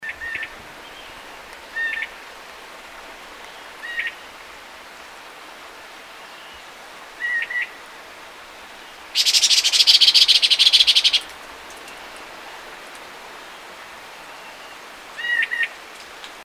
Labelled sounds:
Hoary-throated Barwing (Actinodura nipalensis)
- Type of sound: call, song
- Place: Sengor, Bhutan
- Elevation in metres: 3000
- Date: 2012-11-17 08:30
- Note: Several birds seen and heard here moving through deciduous woodland next to the road at our campsite. Managed to take a path down slope to get under the canopy where they were moving through to get some pictures